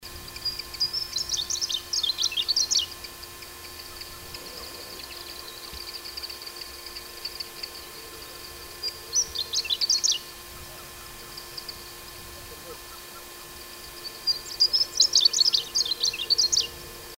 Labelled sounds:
Souimanga Sunbird (Cinnyris sovimanga)
- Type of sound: song
- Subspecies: apolis
- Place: La Table National Park, Tulear, Madagascar
- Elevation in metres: 10
- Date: 2013-12-26 08:00